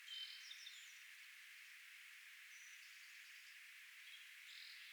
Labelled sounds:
Taiga Flycatcher (Ficedula albicilla)
- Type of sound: call
- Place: Rechka Mishiha village at Baikal Ringing Station, Tankhoy, Irkutsk, Russian Federation
- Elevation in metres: 461
- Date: 2018-05-30 04:50